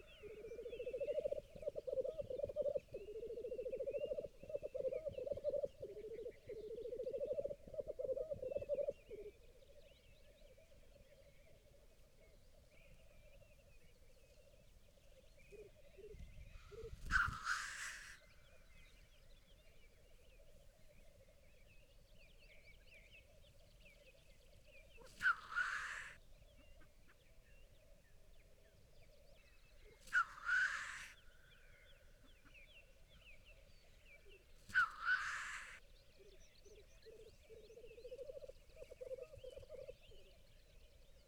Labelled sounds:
Black Grouse (Lyrurus tetrix)